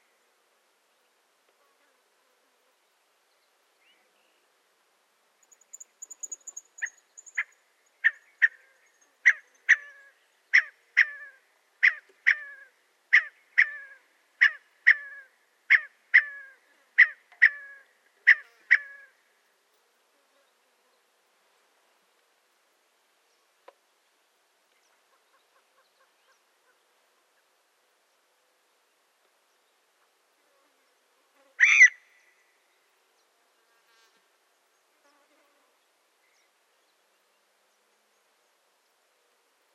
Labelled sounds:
Scaled Quail (Callipepla squamata)